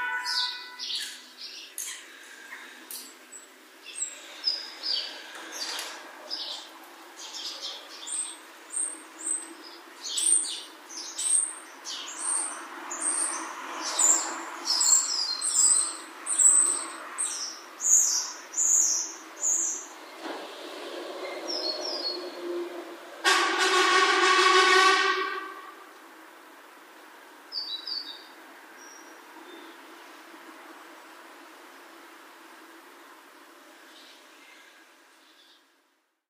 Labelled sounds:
Common Starling (Sturnus vulgaris)